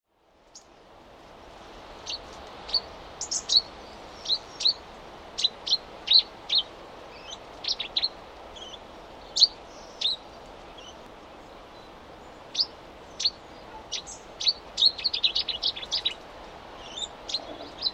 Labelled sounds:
Cetti's Warbler (Cettia cetti)
- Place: Lagoa de San Pedro ( Porto do Son), A Coruña, Galicia, Spain
- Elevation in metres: 10
- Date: 2022-09-17 12:30
- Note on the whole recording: Practicing the song